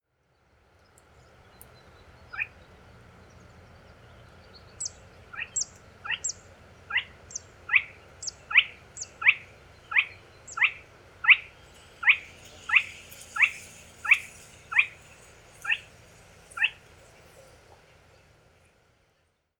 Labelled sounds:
Spotted Crake (Porzana porzana)
- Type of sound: song
- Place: Hyères, Var, Provence-Alpes-Côte d'Azur, France
- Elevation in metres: 0
- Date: 2020-05-04 09:35